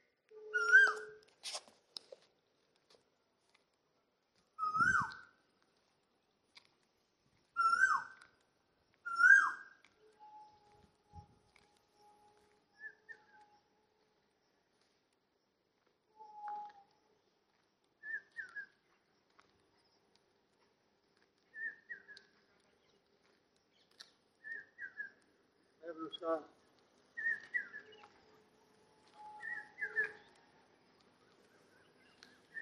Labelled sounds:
Asian Koel (Eudynamys scolopaceus)
- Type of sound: call, song
- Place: BTPS-Deepnagar-GANESH TEMPLE AREA:, India
- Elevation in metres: 220
- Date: 2016-08-14 07:20